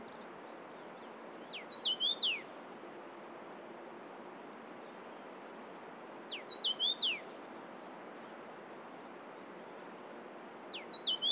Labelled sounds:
Common Rosefinch (Carpodacus erythrinus)
- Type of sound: song
- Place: Karasay District, Almaty Province, Kazakhstan
- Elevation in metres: 2020
- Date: 2022-06-19 07:16